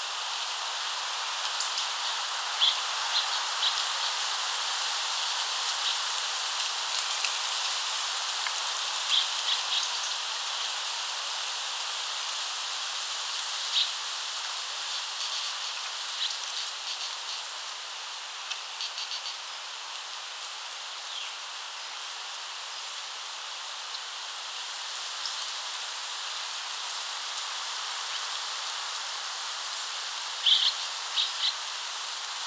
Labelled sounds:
Red-rumped Swallow (Cecropis daurica)